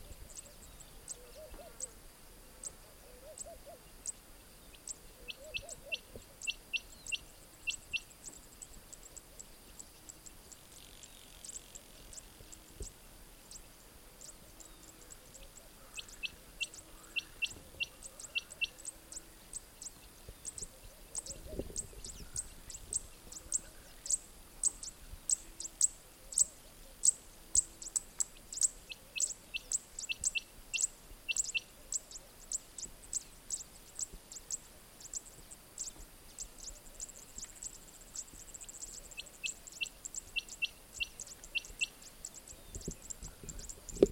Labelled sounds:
Harlequin Quail (Coturnix delegorguei)
- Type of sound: song